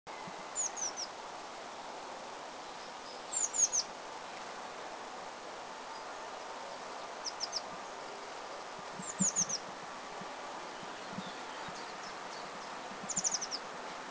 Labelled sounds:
Eurasian Blue Tit (Cyanistes caeruleus)
- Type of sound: call
- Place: Viersel, Antwerp, Flanders, Belgium
- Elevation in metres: 10
- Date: 2010-05-15 08:00